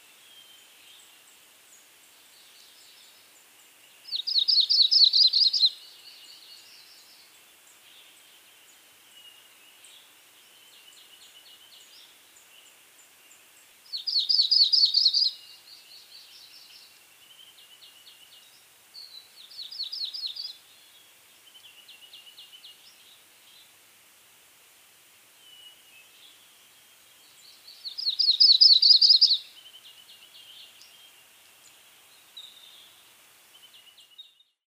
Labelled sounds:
Audubon's Warbler (Setophaga auduboni)
- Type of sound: song